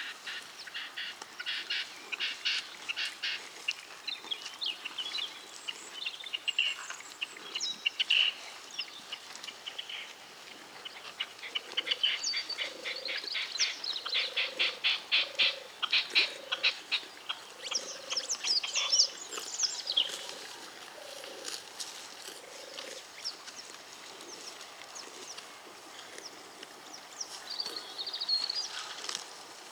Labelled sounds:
Red-legged Partridge (Alectoris rufa)
- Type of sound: song